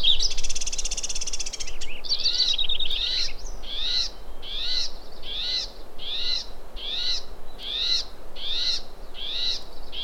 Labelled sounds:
Warbling Vireo (Vireo gilvus)
- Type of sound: call